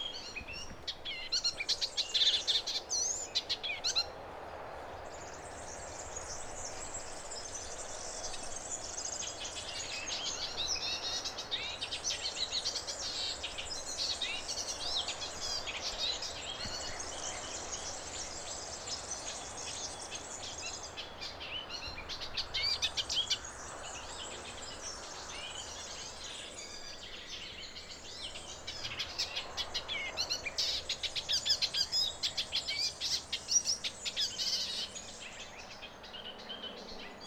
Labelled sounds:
Western Olivaceous Warbler (Iduna opaca)